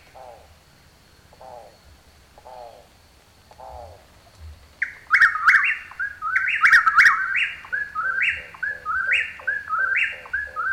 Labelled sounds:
Eastern Whip-poor-will (Antrostomus vociferus)